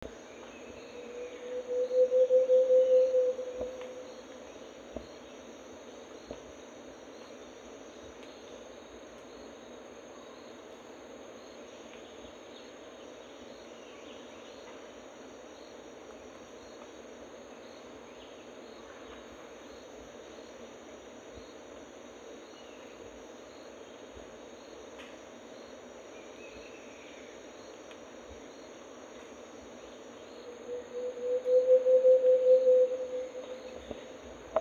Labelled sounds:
Variegated Antpitta (Grallaria varia)
- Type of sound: song
- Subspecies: intercedens
- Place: RPPN Estação Veracel, Porto Seguro-BA, Bahia, Brazil
- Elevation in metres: 80
- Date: 2017-07-12 04:30
- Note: FCF 2715